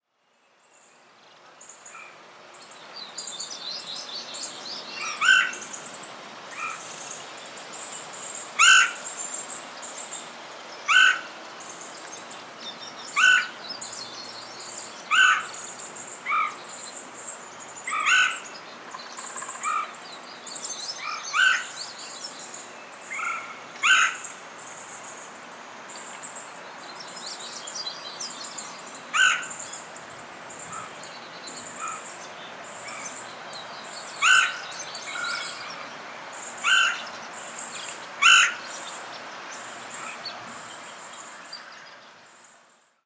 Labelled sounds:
Red-headed Woodpecker (Melanerpes erythrocephalus)
- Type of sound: call
- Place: Skidaway Island, Chatham County, GA USA, United States
- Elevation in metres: 0
- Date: 2019-06-19 10:00